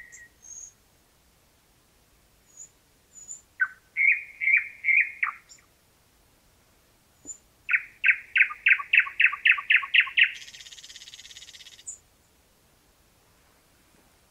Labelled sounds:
Thrush Nightingale (Luscinia luscinia)
- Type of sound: song